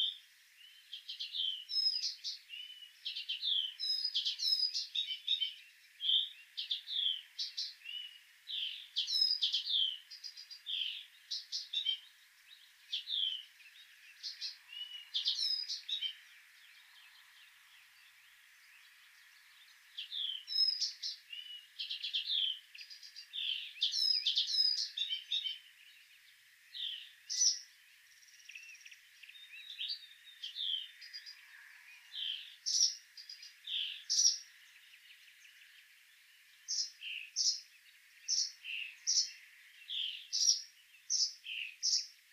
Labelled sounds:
Blyth's Reed Warbler (Acrocephalus dumetorum)
- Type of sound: song